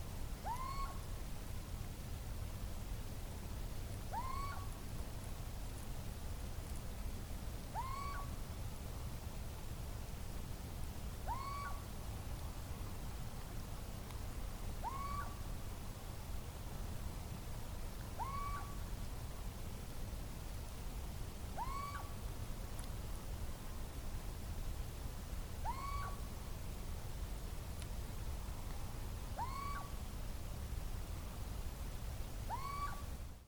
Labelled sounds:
Little Owl (Athene noctua)
- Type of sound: song